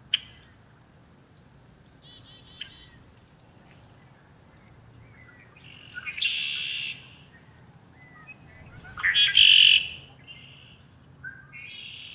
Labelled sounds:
Red-winged Blackbird (Agelaius phoeniceus)